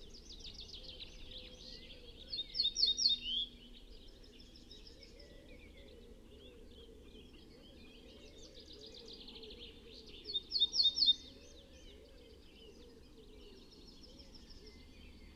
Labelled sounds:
Ortolan Bunting (Emberiza hortulana)
- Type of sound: song